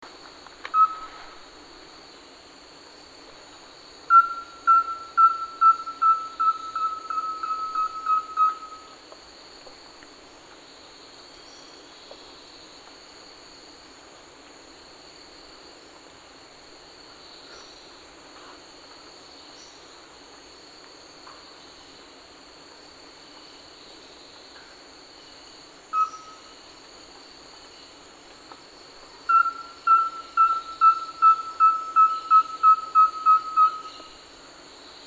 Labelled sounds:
Rusty-belted Tapaculo (Liosceles thoracicus)
- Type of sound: song
- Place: Purus River, Boca do Acre, State of Amazonas, Brazil
- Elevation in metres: 150
- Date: 2016-05-26 06:00
- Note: FCF01710 - Fonoteca Casa da Floresta